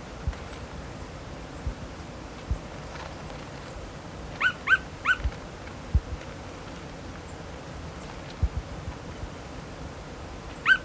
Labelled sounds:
Blackish Tapaculo (Scytalopus latrans)
- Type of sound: call